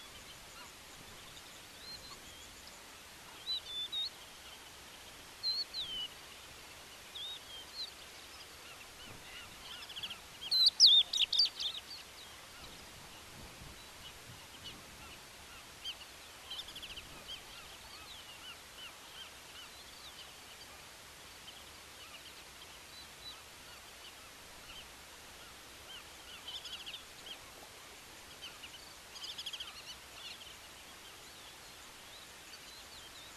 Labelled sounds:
Collared Pratincole (Glareola pratincola)